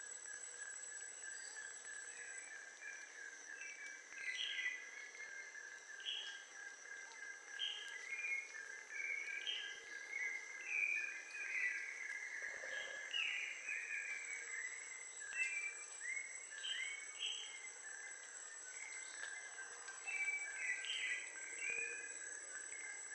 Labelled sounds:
Hauxwell's Thrush (Turdus hauxwelli)